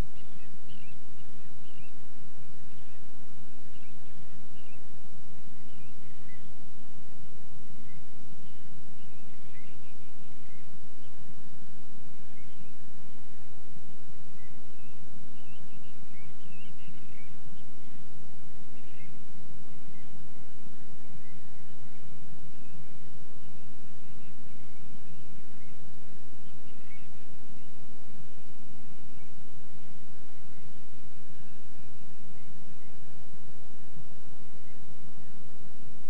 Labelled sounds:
Sandwich Tern (Thalasseus sandvicensis)